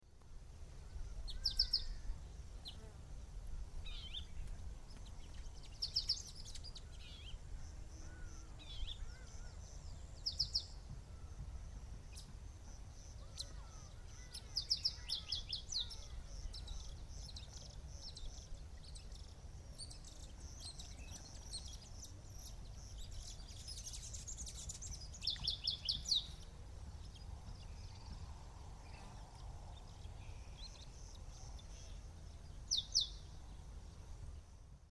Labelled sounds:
Bronzy Sunbird (Nectarinia kilimensis)
- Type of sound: song
- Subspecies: kilimensis
- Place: Maruri, Nairobi, Kenya
- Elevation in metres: 1800
- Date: 2008-04-29 18:00